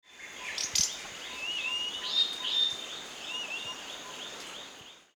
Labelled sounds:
White-tailed Ant Thrush (Neocossyphus poensis)
- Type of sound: call, song
- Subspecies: praepectoralis
- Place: Main Road, Kakamega Forest, Kenya
- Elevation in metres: 1600
- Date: 2018-11-12 17:50